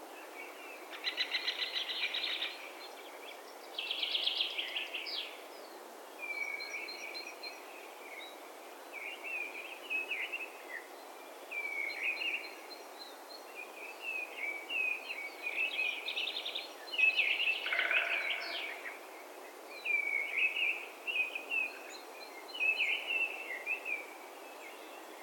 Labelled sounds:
Great Spotted Woodpecker (Dendrocopos major)